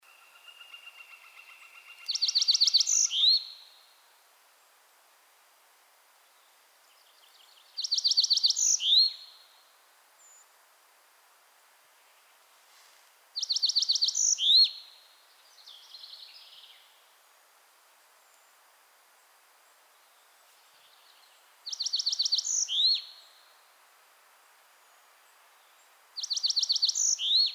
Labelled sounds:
Yellow-eyed Junco (Junco phaeonotus)
- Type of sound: song
- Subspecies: palliatus
- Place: Crest Trail, Chiricahua Mountains, United States
- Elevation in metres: 2600
- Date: 2012-07-22 07:29